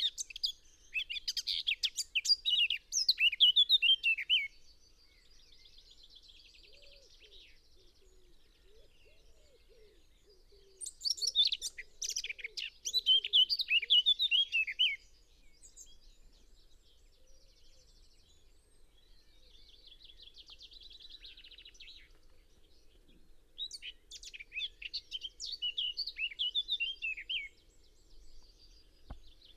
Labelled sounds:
Eurasian Blackcap (Sylvia atricapilla)
- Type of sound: song